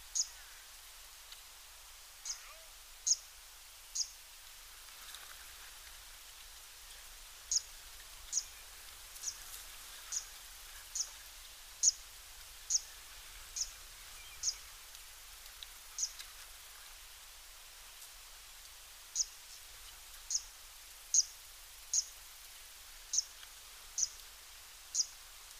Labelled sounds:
Zitting Cisticola (Cisticola juncidis)
- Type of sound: flight call